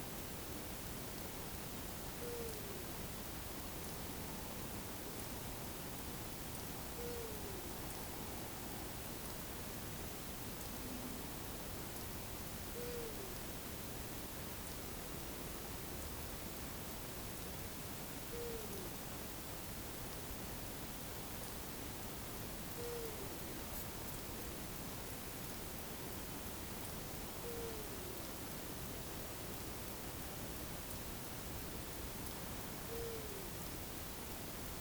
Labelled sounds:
Long-eared Owl (Asio otus)
- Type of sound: song